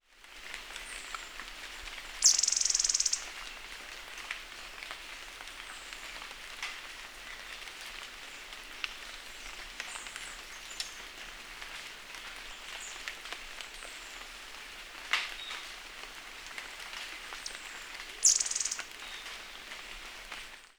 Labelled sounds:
Cinnamon Flycatcher (Pyrrhomyias cinnamomeus)
- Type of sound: song
- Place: Napo: 'Cabañas San Isidro', 1-2 km SW Cosanga, Ecuador
- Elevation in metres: 2100
- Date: 2024-03-09 16:42